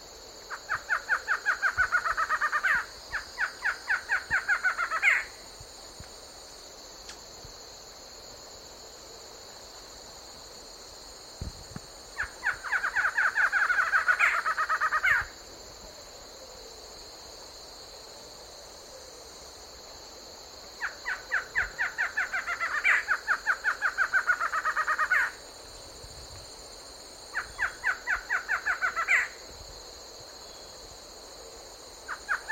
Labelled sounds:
Barred Antshrike (Thamnophilus doliatus)
- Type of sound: song